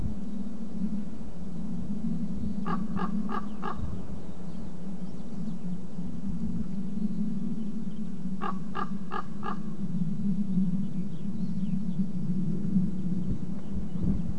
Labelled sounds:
Northern Raven (Corvus corax)
- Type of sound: call
- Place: Wellerlooi, Bergen, Hamert, Pikmeeuwenwater, Netherlands
- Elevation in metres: 30
- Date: 2022-03-26 10:11